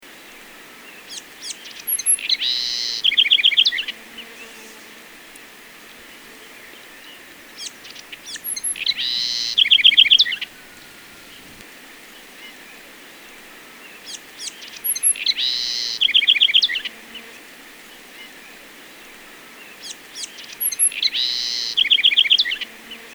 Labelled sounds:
House Wren (Troglodytes aedon)
- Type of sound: song
- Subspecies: musculus
- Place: Santana do Riacho, Minas Gerais, Brazil
- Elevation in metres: 1100
- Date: 2016-10-02 06:00